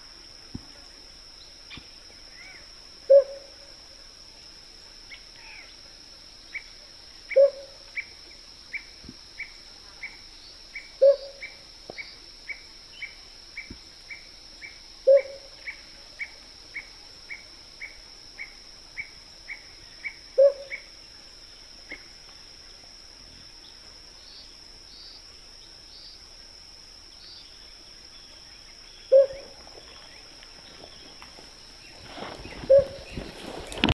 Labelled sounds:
Russet-crowned Motmot (Momotus mexicanus)
- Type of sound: call